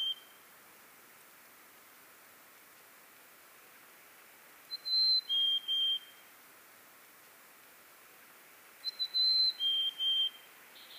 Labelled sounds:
Mountain Chickadee (Poecile gambeli)